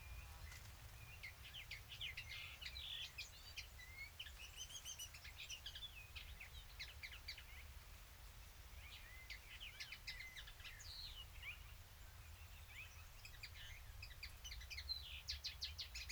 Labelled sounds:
Common Linnet (Linaria cannabina)
- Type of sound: song